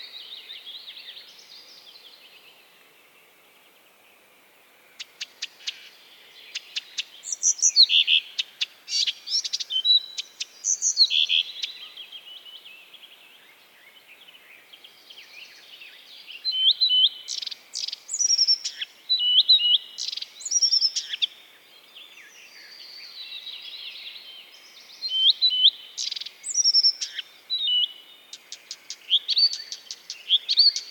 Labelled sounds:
Blyth's Reed Warbler (Acrocephalus dumetorum)
- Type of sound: song